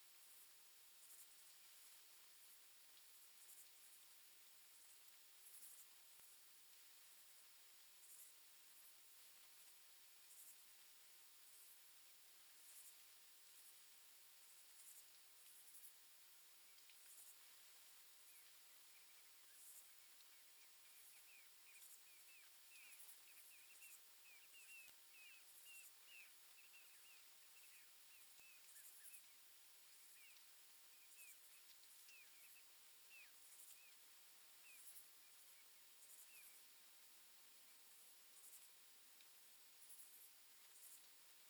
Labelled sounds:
Ruddy Turnstone (Arenaria interpres)
- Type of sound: nocturnal flight call
- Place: Hov, Uppsala, Uppsala län, Sweden
- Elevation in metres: 30
- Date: 2020-08-25 01:12